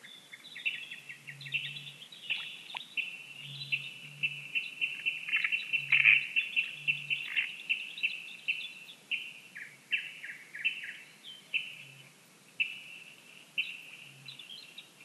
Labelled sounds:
Water Rail (Rallus aquaticus)
- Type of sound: song